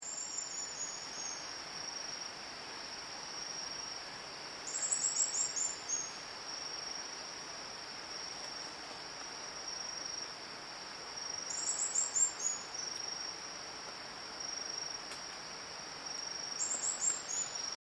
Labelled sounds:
Olivaceous Piculet (Picumnus olivaceus)
- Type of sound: call
- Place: Panacam Lodge, Parque Nacional Cerro Azul Meambar, Cortés, Honduras
- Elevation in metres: 760
- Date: 2013-09-28 06:30
- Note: Recording converted from a video (*.MOV filetype) but not otherwise modified. Two individuals were calling back and forth from the midcanopy near the edge of second-growth forest